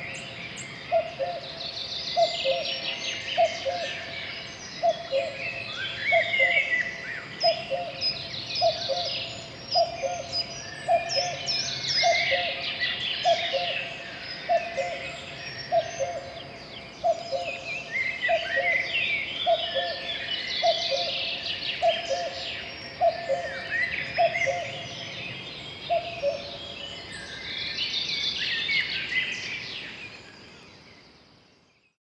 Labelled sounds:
Common Cuckoo (Cuculus canorus)